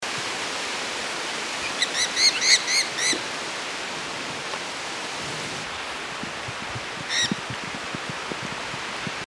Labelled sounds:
Dusky-headed Parakeet (Aratinga weddellii)
- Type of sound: call
- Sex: female, male
- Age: adult
- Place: Rio Javarí, AM. Reserva Natural Palmarí, Brazil
- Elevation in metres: 80
- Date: 2020-09-20 08:00